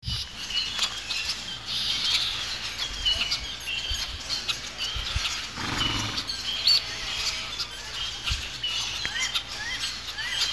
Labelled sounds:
Tawny-shouldered Blackbird (Agelaius humeralis)
- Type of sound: song
- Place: Najasa, Camagüey, Cuba
- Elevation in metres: 110
- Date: 2018-10-24 12:44